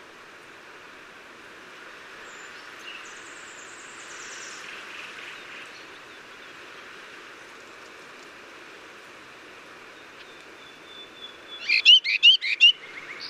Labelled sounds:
Western Orphean Warbler (Curruca hortensis)
- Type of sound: song